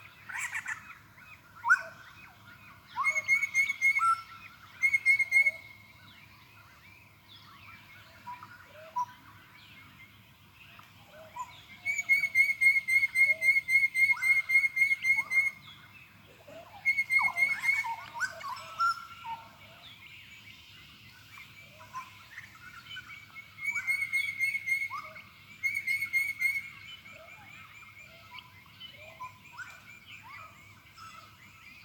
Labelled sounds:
Yellow-throated Miner (Manorina flavigula)
- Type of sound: dawn song